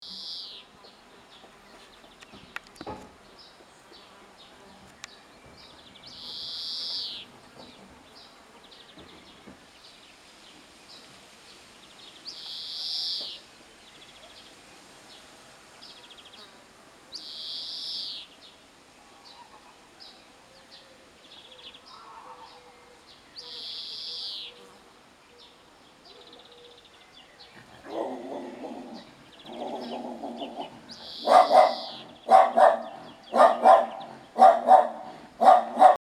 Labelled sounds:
European Greenfinch (Chloris chloris)
- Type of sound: call, song
- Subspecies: chloris
- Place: Toky, Pidvolochys'kyi district, Ternopil's'ka oblast, Ukraine
- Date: 2016-06-25 19:55